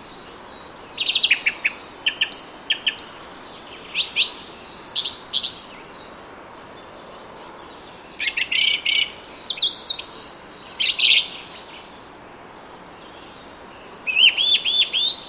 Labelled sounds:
Song Thrush (Turdus philomelos)
- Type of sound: song